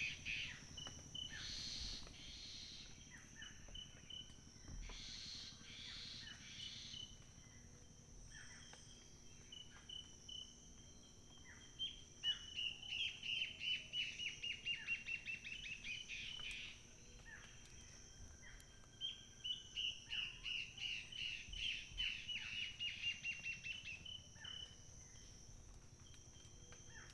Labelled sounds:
Yellow-browed Antbird (Hypocnemis hypoxantha)
- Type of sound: chur calls and song (duets)